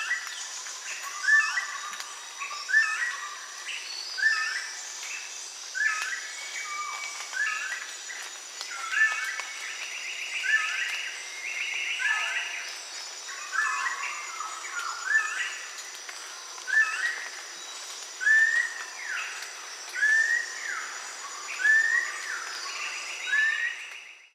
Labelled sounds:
Rufous-collared Kingfisher (Actenoides concretus)
- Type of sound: song